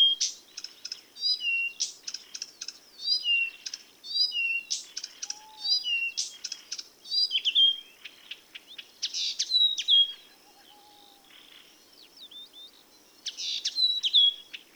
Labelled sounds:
Blyth's Reed Warbler (Acrocephalus dumetorum)